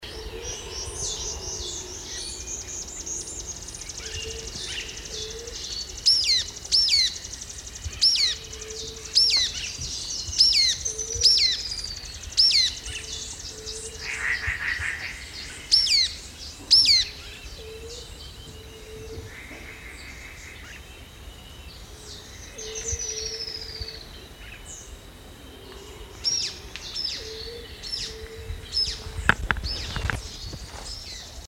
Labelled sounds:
Golden-crowned Flycatcher (Myiodynastes chrysocephalus)
- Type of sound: call
- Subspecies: cinerascens
- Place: Magdalena: San Lorenzo ridge, Sierra Nevada de Santa Marta, Colombia
- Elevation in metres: 1950
- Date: 2007-02-11 06:13